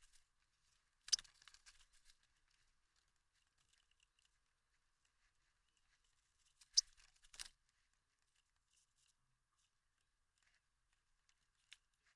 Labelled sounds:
Audubon's Warbler (Setophaga auduboni)
- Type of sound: call